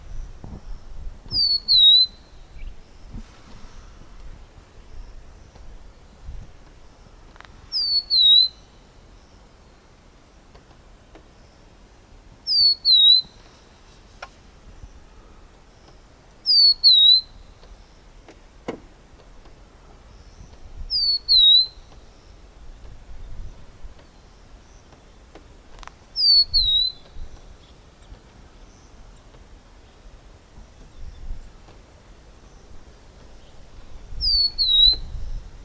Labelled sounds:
Rufous-naped Lark (Mirafra africana)
- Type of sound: call
- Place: Helderfontein, Rusfontein dam area, Free State, South Africa
- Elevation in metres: 1400
- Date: 0200-02-26 08:00